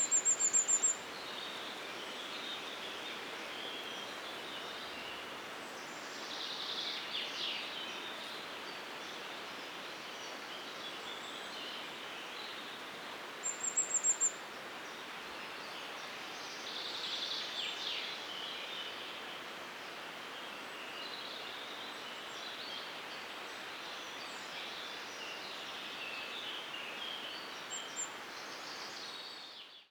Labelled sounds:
Common Firecrest (Regulus ignicapilla)
- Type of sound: call